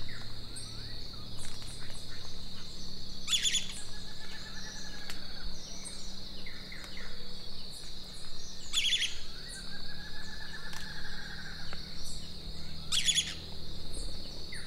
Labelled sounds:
Boat-billed Flycatcher (Megarynchus pitangua)
- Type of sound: song